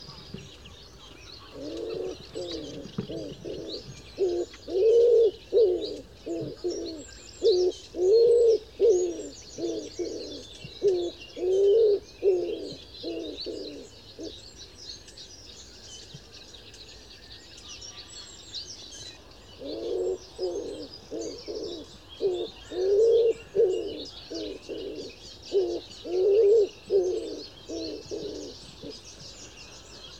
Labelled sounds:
Common Wood Pigeon (Columba palumbus)
- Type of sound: song
- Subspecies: palumbus
- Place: Lexmond, Vijfheerenlanden, Utrecht, Netherlands
- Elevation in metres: 0
- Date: 2021-06-06 10:00